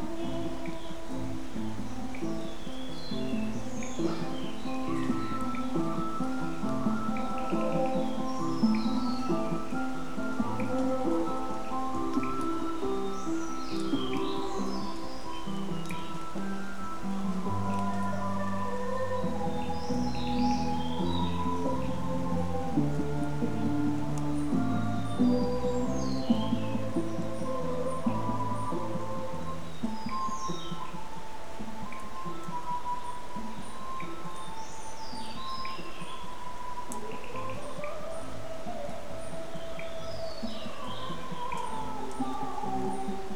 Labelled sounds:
White-bellied Blue Robin (Sholicola albiventris)
- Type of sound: song